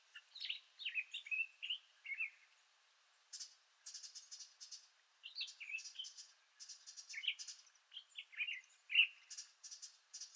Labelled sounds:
Townsend's Solitaire (Myadestes townsendi)